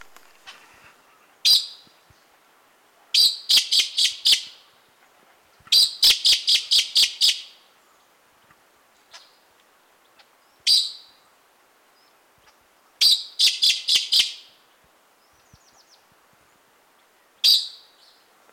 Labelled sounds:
Yellow-billed Blue Magpie (Urocissa flavirostris)
- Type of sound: call
- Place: Eaglenest WLS - Lama Camp, India
- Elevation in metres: 2300
- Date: 2017-03-07 07:30
- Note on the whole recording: Two birds up in tree and flying around, at forest edges around the camp